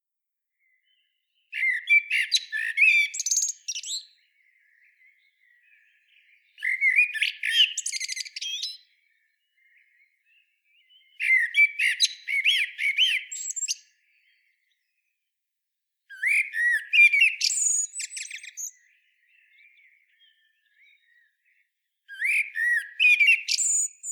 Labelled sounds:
Common Blackbird (Turdus merula)
- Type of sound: song
- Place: Essen-Werden, Ruhrgebiet, Nordrhein-Westfalen, Germany
- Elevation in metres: 90
- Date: 2017-03-11 05:59